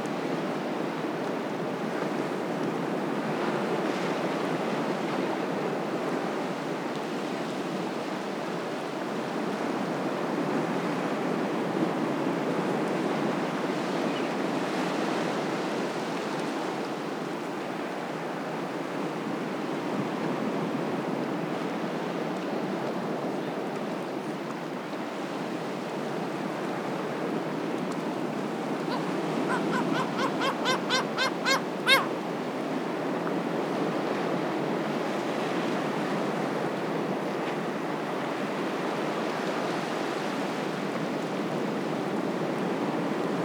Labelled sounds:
Heermann's Gull (Larus heermanni)
- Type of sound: call
- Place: California, San Luis Obispo County, Montaña de Oro State Park, United States
- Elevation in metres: 0
- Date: 2017-08-05 18:05
- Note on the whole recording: Recorded with iPhone, and an iXY Rode mic